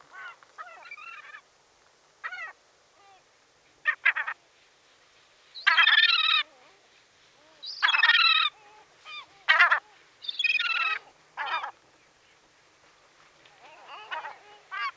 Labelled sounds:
Vega Gull (Larus vegae)
- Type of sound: call, flight call, Mixed flock taking off
- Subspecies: mongolicus
- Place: Ögiy, Ulziit, Arkhangai, Mongolia
- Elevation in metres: 1300
- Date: 2022-09-08 19:00